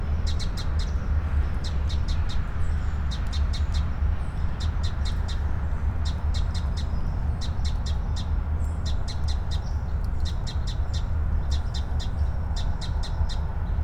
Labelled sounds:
Winter Wren (Troglodytes hiemalis)
- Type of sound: call
- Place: 2 (near Shreveport), Caddo Parish, Louisiana, United States
- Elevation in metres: 50
- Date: 2013-12-14 06:51